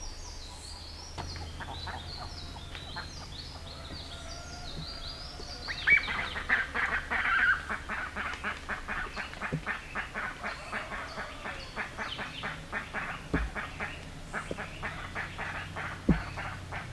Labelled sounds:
Andean Guan (Penelope montagnii)
- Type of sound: call
- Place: Villa de Leyva, Boyacá, Colombia
- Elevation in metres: 2600